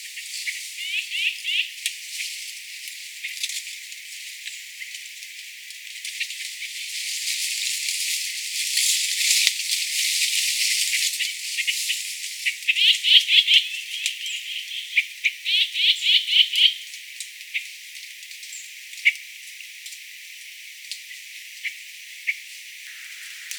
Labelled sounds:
Grey-olive Greenbul (Phyllastrephus cerviniventris)
- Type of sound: call
- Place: KimbozaForestReserve_ArtificalPoint_visit_covered_entire_forest_(222-403m)_Tanzania, Tanzania
- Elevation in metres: 340
- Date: 2021-08-07 11:06